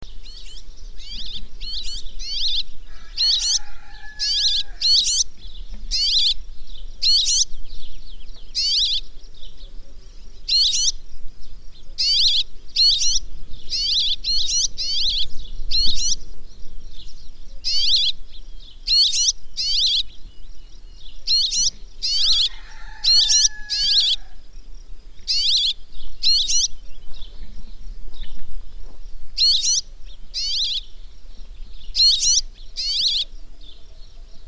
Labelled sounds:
Rock Sparrow (Petronia petronia)
- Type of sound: call
- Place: F48 - HURES-LA-PRADE, center, France
- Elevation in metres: 990
- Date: 2007-06-12
- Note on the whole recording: A record with a minidisc HiMD